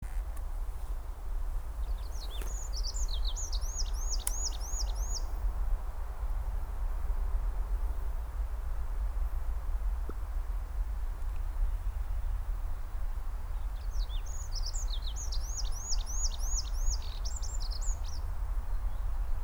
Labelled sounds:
Olive-backed Pipit (Anthus hodgsoni)
- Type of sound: song
- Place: Noyabrsk, Gorod Noyabr'sk, Yamalo-Nenetskiy, Russian Federation
- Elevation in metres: 100
- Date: 2018-05-28 08:00